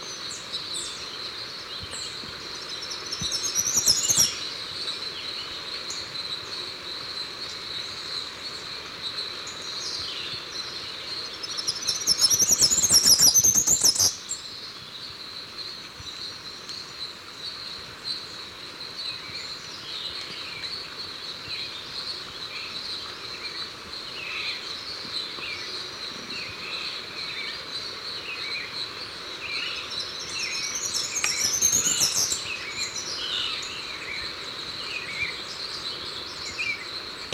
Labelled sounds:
Three-banded Warbler (Basileuterus trifasciatus)
- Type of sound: duet